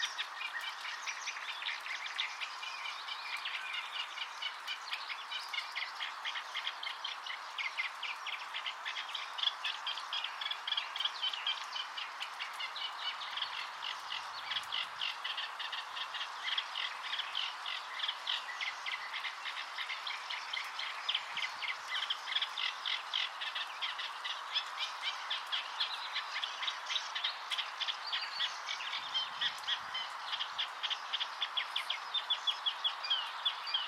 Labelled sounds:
Eurasian Reed Warbler (Acrocephalus scirpaceus)
- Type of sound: song